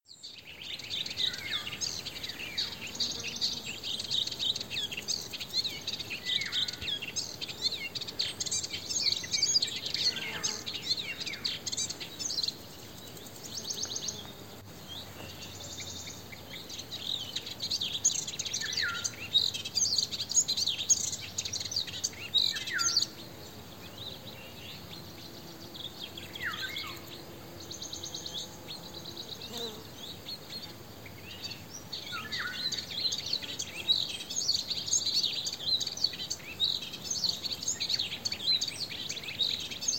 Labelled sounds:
Melodious Warbler (Hippolais polyglotta)
- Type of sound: song
- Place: Cuenca Alta del Manzanares (near Soto del Real), Madrid, Comunidad de Madrid, Spain
- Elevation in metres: 1100
- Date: 2020-06-10 10:31